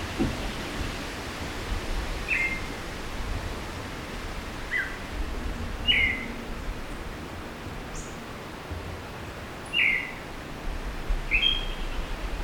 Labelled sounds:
Red-legged Thrush (Turdus plumbeus)